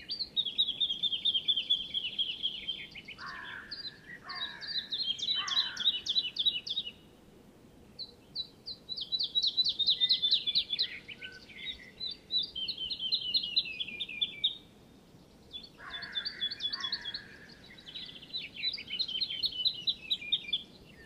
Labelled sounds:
Woodlark (Lullula arborea)
- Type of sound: song